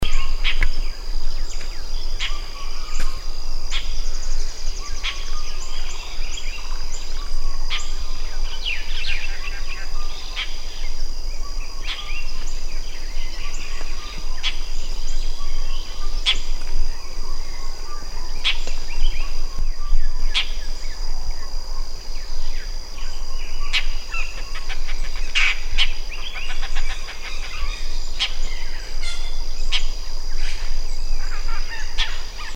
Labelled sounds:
Oriental Dollarbird (Eurystomus orientalis)
- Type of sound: song
- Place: Nameri National Park, Assam, India
- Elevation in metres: 100
- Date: 2011-04-24 06:00